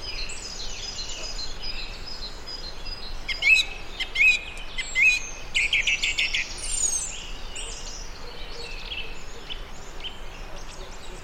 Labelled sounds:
Song Thrush (Turdus philomelos)
- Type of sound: song